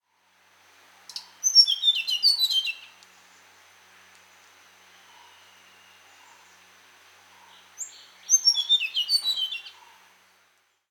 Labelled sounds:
Tickell's Blue Flycatcher (Cyornis tickelliae)
- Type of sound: song
- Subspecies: jerdoni
- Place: Sigiriya hotel, Sri Lanka
- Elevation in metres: 200
- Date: 2012-01-04 07:16